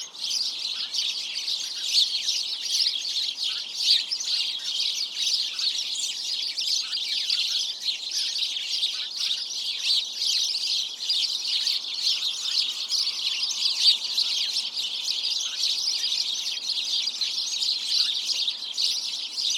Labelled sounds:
House Sparrow (Passer domesticus)